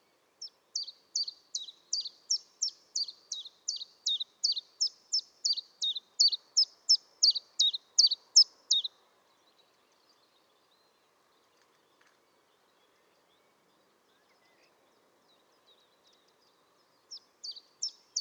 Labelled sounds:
Common Chiffchaff (Phylloscopus collybita)
- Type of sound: song